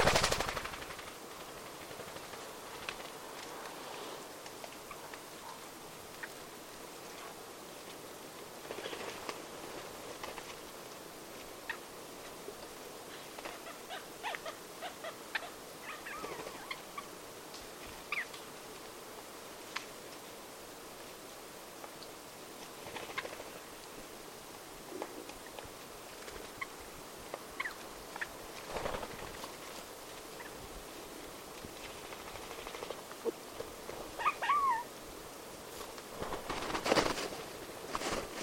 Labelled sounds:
Siberian Jay (Perisoreus infaustus)
- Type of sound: call